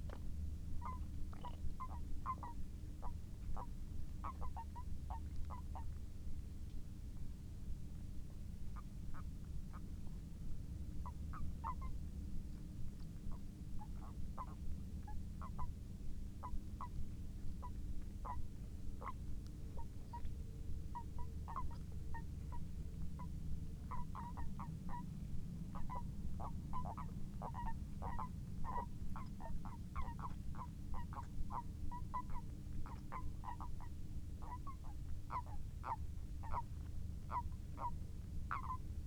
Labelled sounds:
Common Toad (Bufo bufo)
- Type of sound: advertisement call